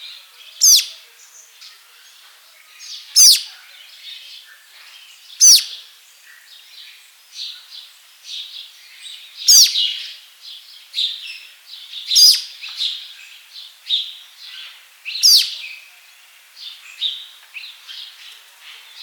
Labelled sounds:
Rock Sparrow (Petronia petronia)
- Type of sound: call
- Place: Saint-Pons-de-Mauchiens, Hérault, Languedoc-Roussillon Midi-Pyrénées, France
- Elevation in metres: 120
- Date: 2017-04-11 19:00